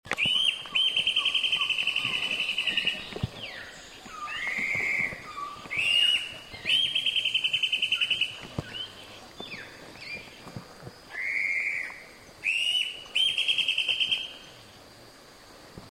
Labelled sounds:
White-breasted Mesite (Mesitornis variegatus)
- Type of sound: call
- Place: Mahajanga Province; Ankarafantsika National Park, Madagascar
- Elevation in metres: 180
- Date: 2013-11-14 10:00
- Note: Calling in the undergrowth, spontaneously, and sat perched up for some minutes